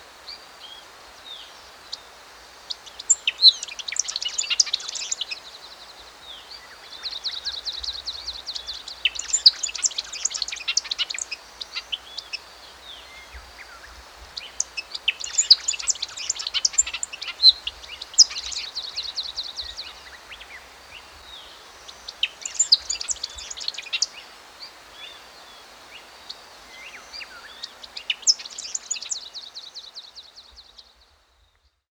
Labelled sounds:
Golden-rumped Euphonia (Chlorophonia cyanocephala)
- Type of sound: song